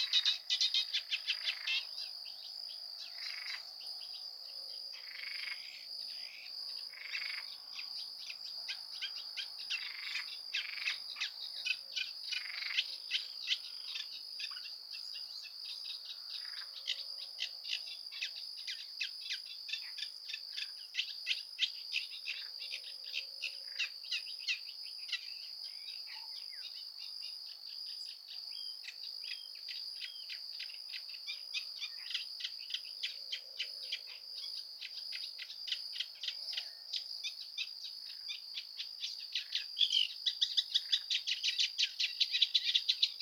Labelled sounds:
Eurasian Reed Warbler (Acrocephalus scirpaceus)
- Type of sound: song